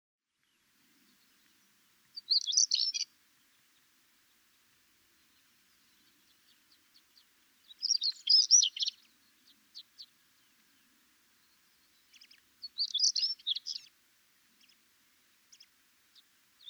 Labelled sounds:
European Stonechat (Saxicola rubicola)
- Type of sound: song
- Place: Fagne de Malchamps, Liège, Wallonie, Belgium
- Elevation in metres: 550
- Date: 2021-05-12 09:30